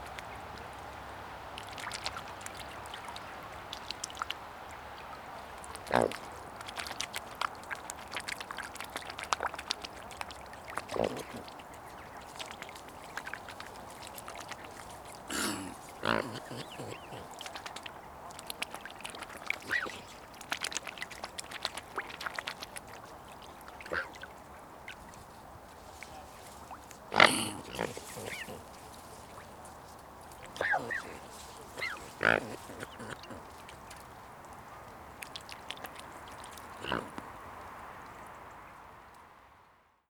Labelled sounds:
Mute Swan (Cygnus olor)
- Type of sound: call